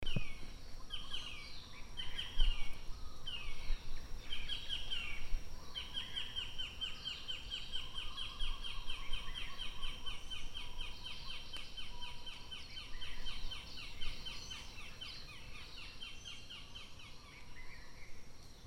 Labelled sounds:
Society Kingfisher (Todiramphus veneratus)
- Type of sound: call, song
- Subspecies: youngi
- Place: Îles du Vent, France
- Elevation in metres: 170
- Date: 2018-09-14 07:00